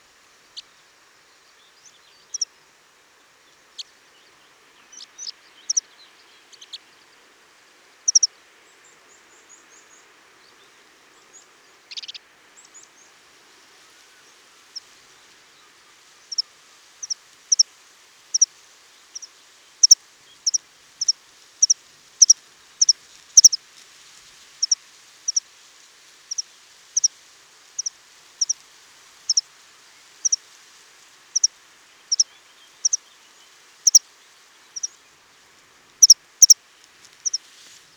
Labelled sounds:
Meadow Pipit (Anthus pratensis)
- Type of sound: alarm call, various alarm calls, metallic calls
- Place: Arrondissement de Quimper (near Plogoff), Finistere, Brittany, France
- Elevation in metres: 0
- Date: 2024-04-18 07:30